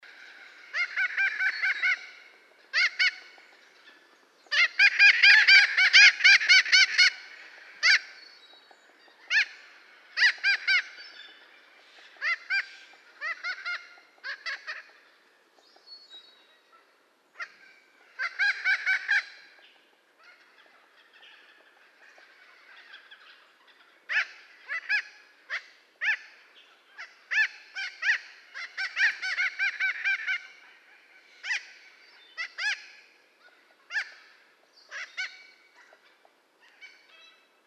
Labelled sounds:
Thick-billed Parrot (Rhynchopsitta pachyrhyncha)
- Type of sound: call
- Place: Cerro Cinco Millas, near Madera, Chihuahua, Mexico
- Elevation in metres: 2600
- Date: 2013-08-10 11:03
- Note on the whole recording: three birds perched in a tree, calls of birds at a colony